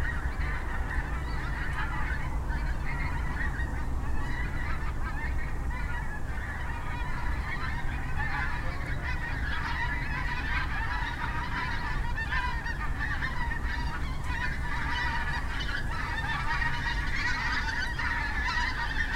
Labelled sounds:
Pink-footed Goose (Anser brachyrhynchus)
- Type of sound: nocturnal flight call